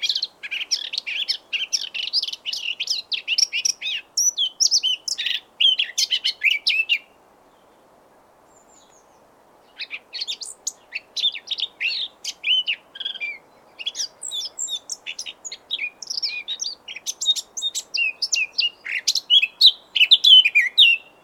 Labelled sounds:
Eurasian Blackcap (Sylvia atricapilla)
- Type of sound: song